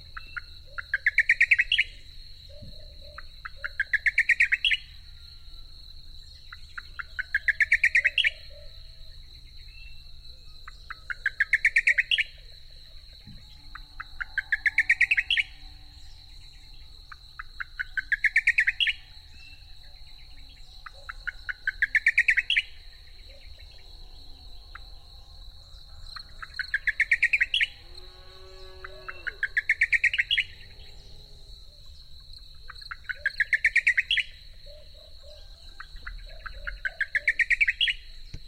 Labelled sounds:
Buff-collared Nightjar (Antrostomus ridgwayi)
- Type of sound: song